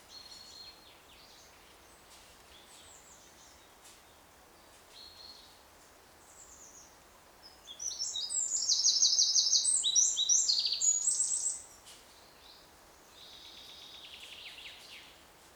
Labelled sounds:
Eurasian Wren (Troglodytes troglodytes)
- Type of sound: song